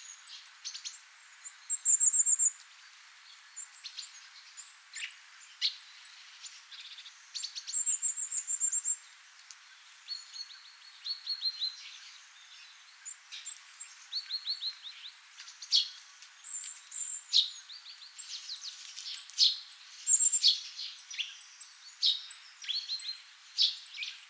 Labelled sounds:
Goldcrest (Regulus regulus)
- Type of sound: call